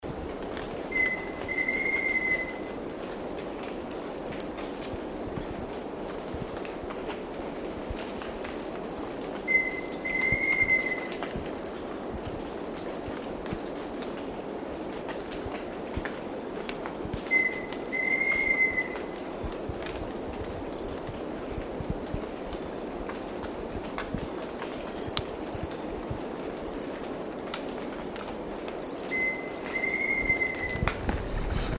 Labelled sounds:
Black-faced Antthrush (Formicarius analis)
- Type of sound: song
- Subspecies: zamorae
- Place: Macas, Ecuador
- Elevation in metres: 1000
- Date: 2010-02-07 11:00